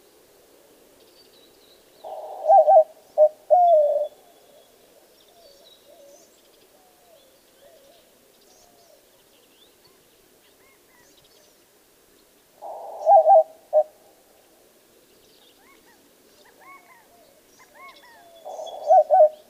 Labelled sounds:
White-winged Dove (Zenaida asiatica)
- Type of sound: song